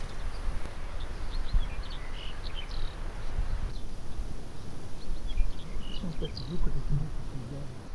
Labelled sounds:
Black-headed Bunting (Emberiza melanocephala)
- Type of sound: subsong
- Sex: male
- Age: adult
- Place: Province of Groningen, Netherlands
- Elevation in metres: 0
- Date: 2019-06-10 11:30
- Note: Mega rarity for the province, only second bird after a record in 2003. The 2003 bird was found on an island inaccessible for the public. First noticed on sound and seen flying in a glimpse. Later it could be observed sitting in a tree. The site were the bird was found has been kept a secret since it was close to the nest of Pallid harriers, second nesting record for Western Europe. The record has been accepted by the Dutch rarities commitee